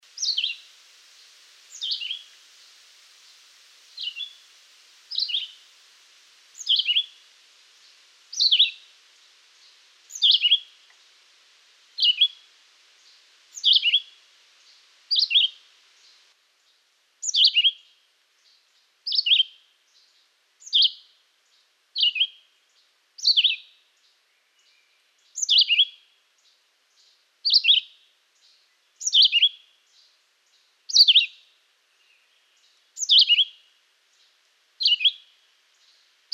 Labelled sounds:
Philadelphia Vireo (Vireo philadelphicus)
- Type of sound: song
- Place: Luyben Mainline Access Road, Liard Highway, British Columbia, Canada
- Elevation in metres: 500
- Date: 2014-06-15 11:31
- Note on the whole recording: Individual No 1 recorded here today, 3rd recording of it; a couple of intervals shortened; over-recorded in one stretch